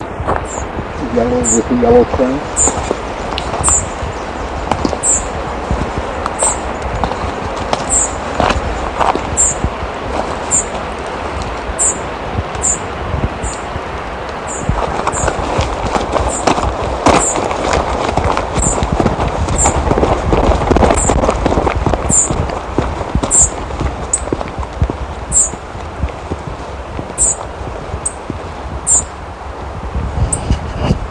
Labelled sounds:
Parodi's Hemispingus (Kleinothraupis parodii)
- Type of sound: call
- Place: Abra Malaga, Cuzco, Peru
- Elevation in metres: 3535